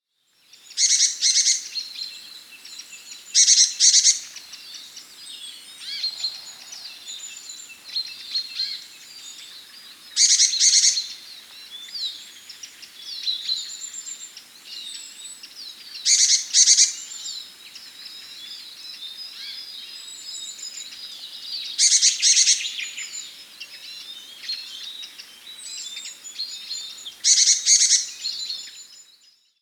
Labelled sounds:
Great Tit (Parus major)
- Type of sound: call
- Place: Serranía de Ronda (near Ronda), Málaga, Andalucía, Spain
- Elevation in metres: 1300
- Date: 2016-03-24 09:00